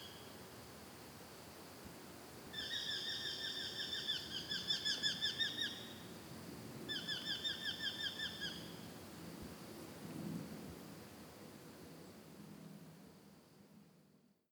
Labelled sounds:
Eurasian Hobby (Falco subbuteo)
- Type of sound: alarm call